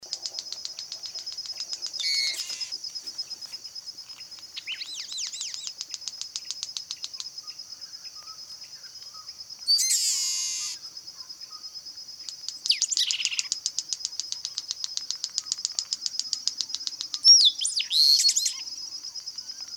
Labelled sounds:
Yellow-winged Blackbird (Agelasticus thilius)
- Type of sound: song
- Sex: male
- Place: Baía de Guaratuba, SC, Brazil
- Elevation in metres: 0
- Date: 2002-08-28 08:26
- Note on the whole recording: reed bed (pirizal)